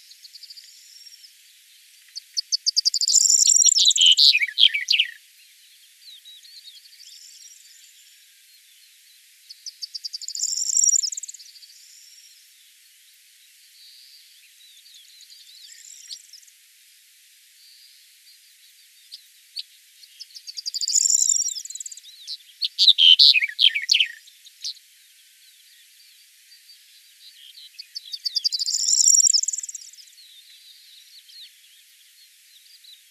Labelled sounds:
Black-headed Bunting (Emberiza melanocephala)
- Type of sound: song